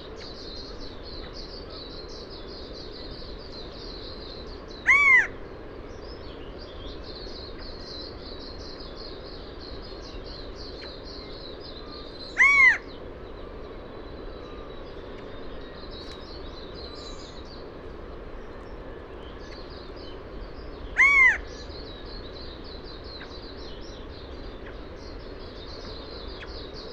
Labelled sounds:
California Quail (Callipepla californica)
- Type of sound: song